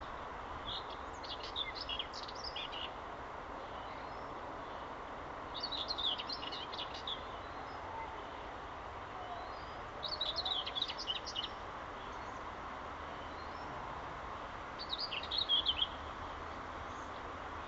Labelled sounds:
Common Whitethroat (Curruca communis)
- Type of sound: song
- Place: Cheboksary, gorod Cheboksary, Chuvashia, Russian Federation
- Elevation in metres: 190
- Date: 2013-06-22 13:00